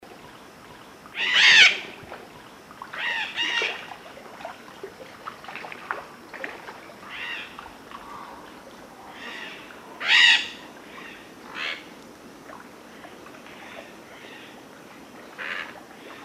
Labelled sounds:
Golden-collared Macaw (Primolius auricollis)
- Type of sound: call
- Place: Rio Pixaim, Poconé, Mato Grosso, Brazil
- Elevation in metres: 120
- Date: 2004-07-10 10:25